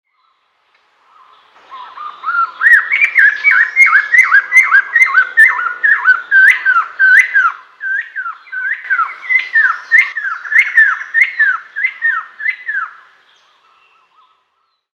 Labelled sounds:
White-necked Laughingthrush (Garrulax strepitans)
- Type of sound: call
- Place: Doi Inthanon, Thailand
- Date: 1998-01-02